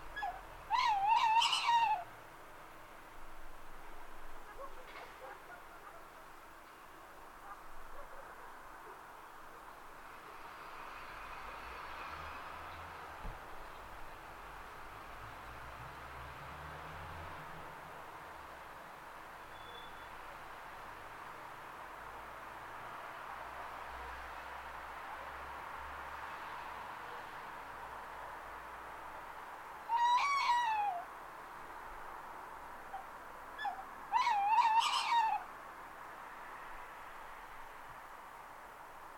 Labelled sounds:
Tawny Owl (Strix aluco)
- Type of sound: subsong